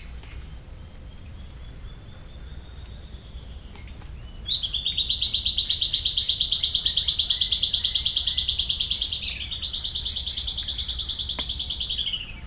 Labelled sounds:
Silvered Antbird (Sclateria naevia)
- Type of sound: song